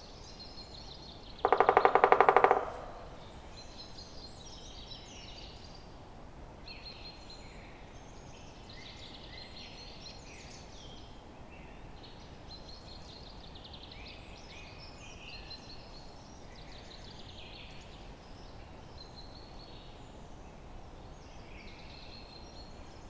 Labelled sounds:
Eurasian Three-toed Woodpecker (Picoides tridactylus)
- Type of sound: drumming